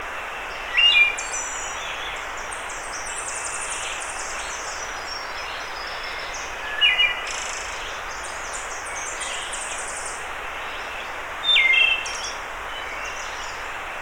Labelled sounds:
Wood Thrush (Hylocichla mustelina)
- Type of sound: song
- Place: Devil Den's SP, AR, United States
- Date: 1999-04-15 07:00
- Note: ID certainty 100%. (Archiv. tape 74 side B track 12 seq. A)